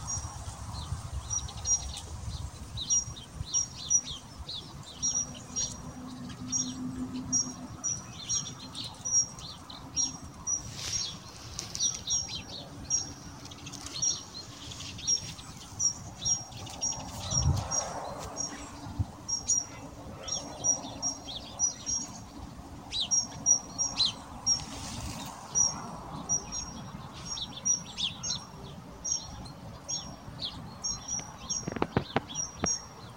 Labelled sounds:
Dunnock (Prunella modularis)